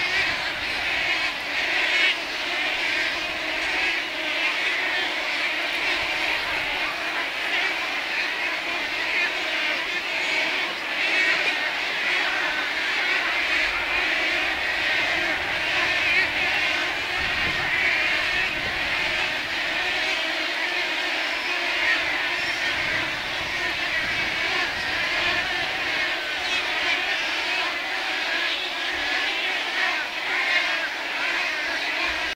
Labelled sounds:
Wood Stork (Mycteria americana)
- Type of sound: call